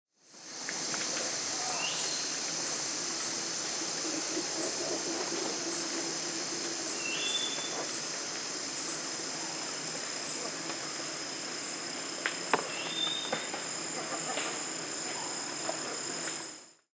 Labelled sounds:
Drab Whistler (Pachycephala griseonota)
- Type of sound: call
- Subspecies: cinerascens
- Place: Weda, Central Halmahera, North Maluku, Indonesia
- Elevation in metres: 80
- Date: 2019-09-01 07:30